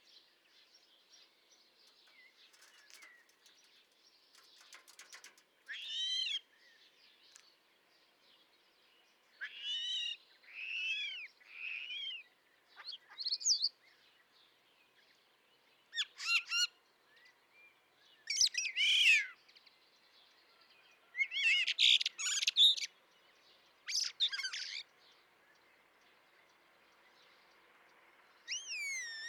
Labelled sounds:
Common Starling (Sturnus vulgaris)
- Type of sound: song